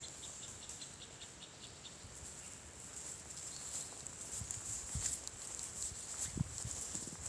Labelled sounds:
Middle Spotted Woodpecker (Dendrocoptes medius)
- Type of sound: call
- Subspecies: medius
- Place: Katowice Voivodeship (near Katowice), Katowice, Województwo Śląskie, Poland
- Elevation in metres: 260
- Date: 2023-10-02 12:26
- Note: Habitat: forest and marsh in the city